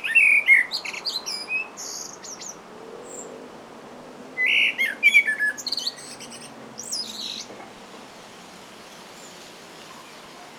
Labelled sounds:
Common Blackbird (Turdus merula)
- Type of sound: song